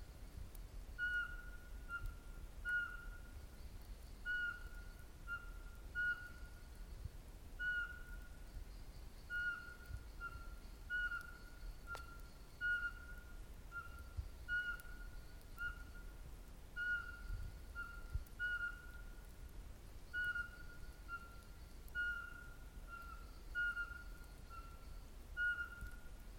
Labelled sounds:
Eurasian Pygmy Owl (Glaucidium passerinum)
- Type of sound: song